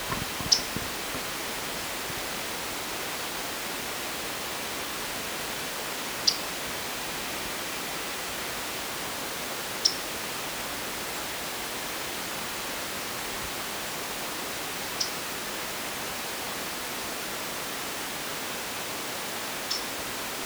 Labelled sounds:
Myrtle Warbler (Setophaga coronata)
- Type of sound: call
- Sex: male
- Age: adult
- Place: Chalet, Vendée, Amherst, Les Laurentides, Quebec, Canada
- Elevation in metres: 280
- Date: 2022-05-20 19:24
- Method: in the hand
- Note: Fichier wave normaliser -3db Habitat favorable à la nidification, milieu ouvert entouré d'une forêt mixe en bordure d'un Lac